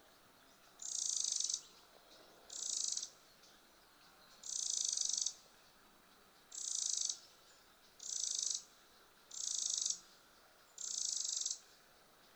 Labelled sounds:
Eurasian Wren (Troglodytes troglodytes)
- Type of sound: call
- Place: Pallars Jussà (near Obeix), Lleida, Catalonia, Spain
- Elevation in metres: 1200
- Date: 2023-09-08 08:00